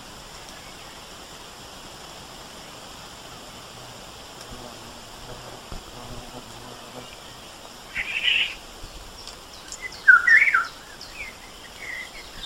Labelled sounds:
Eurasian Golden Oriole (Oriolus oriolus)
- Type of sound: song